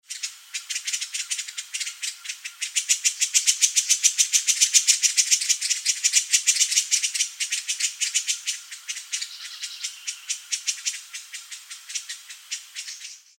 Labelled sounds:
Red-crowned Ant Tanager (Habia rubica)
- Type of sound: song
- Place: Argentina Yacutinga, Misiones, Argentina
- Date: 2005-08-15